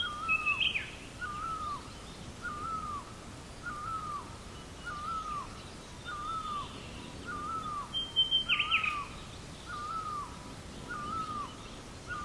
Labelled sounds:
Great Barbet (Psilopogon virens)